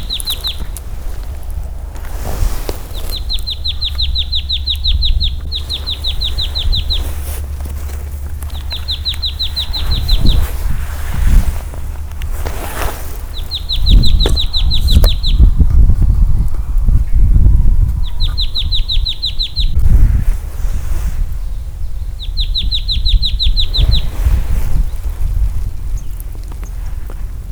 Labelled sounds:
Marsh Tit (Poecile palustris)
- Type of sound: song